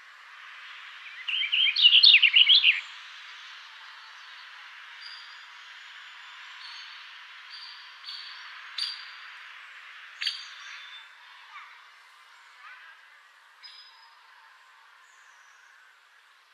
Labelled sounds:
Purple Finch (Haemorhous purpureus)
- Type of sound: song